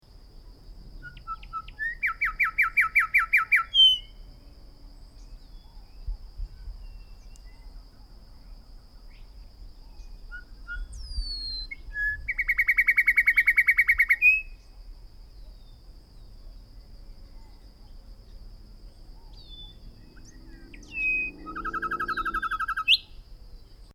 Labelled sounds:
Banded Wren (Thryophilus pleurostictus)
- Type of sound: song
- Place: Yautepec, Morelos, Mexico
- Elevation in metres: 1200
- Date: 2006-07-23 13:00